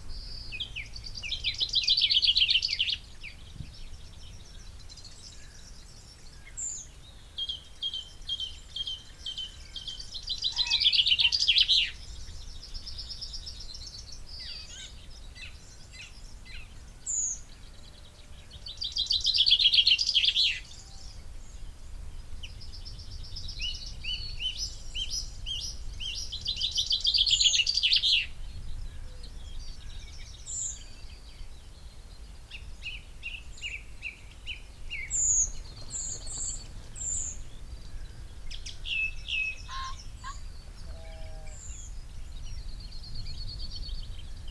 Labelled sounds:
Common Chaffinch (Fringilla coelebs)
- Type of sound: song